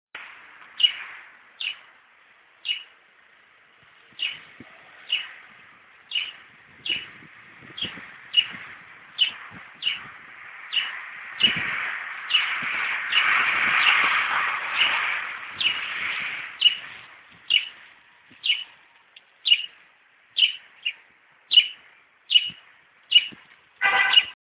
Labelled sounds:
Italian Sparrow (Passer italiae)
- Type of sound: call
- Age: juvenile
- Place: Busto Arsizio, Province of Varese, Lombardy, Italy
- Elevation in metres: 220
- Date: 2013-05-23 18:30